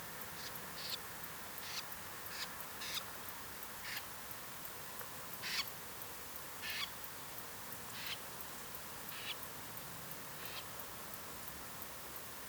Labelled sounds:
Common Snipe (Gallinago gallinago)
- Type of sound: flight call, nocturnal flight call
- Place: Gif-sur-Yvette, Essonne, Île-de-France, France
- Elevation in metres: 60
- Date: 2020-11-29 17:30